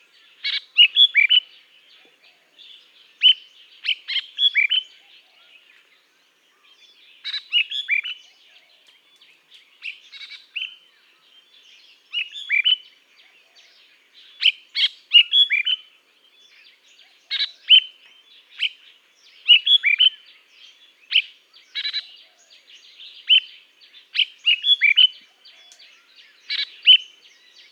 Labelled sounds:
Chestnut Bulbul (Hemixos castanonotus)
- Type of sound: call, song
- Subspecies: canipennis
- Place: Pak Sha O, Sai Kung District, New Territories, Hong Kong, China
- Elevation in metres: 70
- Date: 2021-03-14 08:00
- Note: Perched bird that flew off. Evergreen broadleaf secondary forest. Normalised